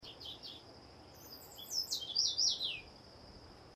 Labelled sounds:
Mangrove Warbler (Setophaga petechia)
- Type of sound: song
- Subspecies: aureola
- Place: Camino a las Grietas, Santa Cruz, Islas Galápagos, Ecuador
- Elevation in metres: 10
- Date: 2015-12-02 13:40